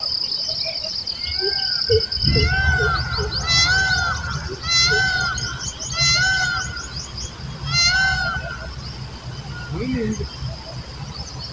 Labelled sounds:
Indian Peafowl (Pavo cristatus)
- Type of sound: call
- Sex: male
- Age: adult
- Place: Peringassery, Theni, Tamil Nadu, India
- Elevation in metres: 380
- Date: 2021-04-10 06:30